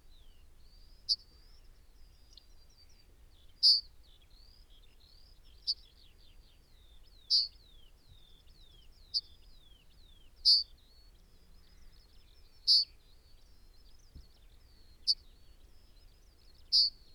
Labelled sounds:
Yellowhammer (Emberiza citrinella)
- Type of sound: call